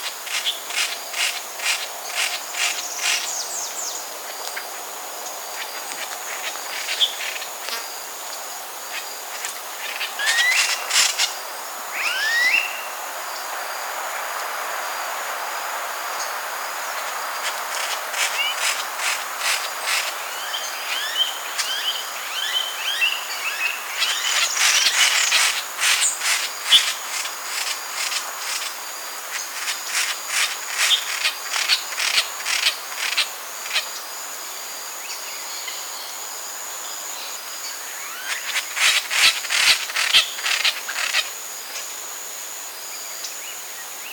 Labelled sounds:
Black-crowned Tityra (Tityra inquisitor)
- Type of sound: call